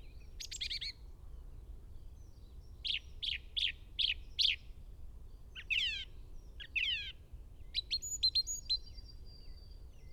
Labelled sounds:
Song Thrush (Turdus philomelos)
- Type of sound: song